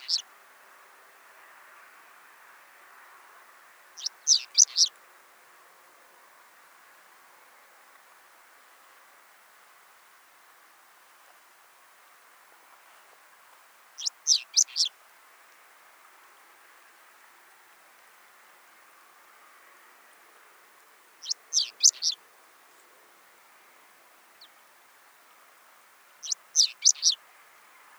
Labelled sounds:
Correndera Pipit (Anthus correndera)
- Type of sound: song